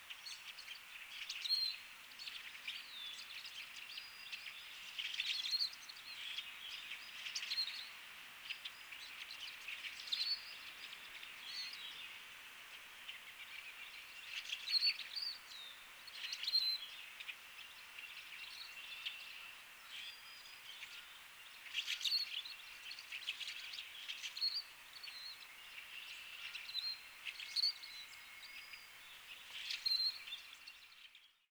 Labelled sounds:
Rusty Blackbird (Euphagus carolinus)
- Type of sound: song